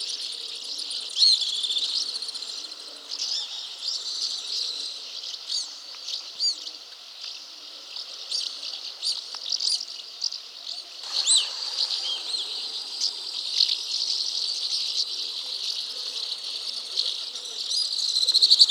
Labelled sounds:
Alpine Swift (Tachymarptis melba)